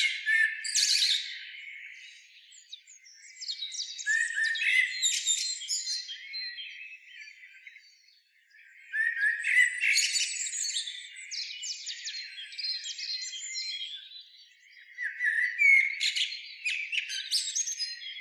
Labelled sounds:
Common Blackbird (Turdus merula)
- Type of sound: song